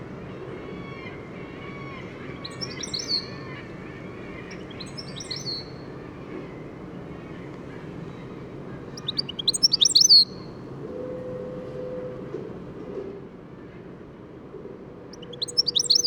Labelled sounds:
European Goldfinch (Carduelis carduelis)
- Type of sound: song
- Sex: male
- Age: adult
- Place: City of Westminster (near London), Greater London, England, United Kingdom
- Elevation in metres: 10
- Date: 2023-04-28 09:00